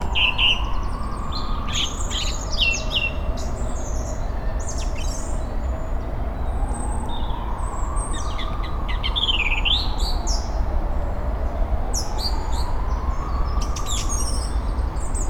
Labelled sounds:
Song Thrush (Turdus philomelos)
- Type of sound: song
- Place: Ukkel, Flemish Brabant, Brussels Hoofdstedelijk Gewest, Belgium
- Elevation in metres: 5
- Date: 2019-02-20 09:30